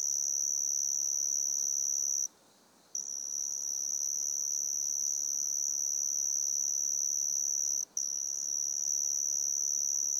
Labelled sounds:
Polionemobius taprobanense
- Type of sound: calling song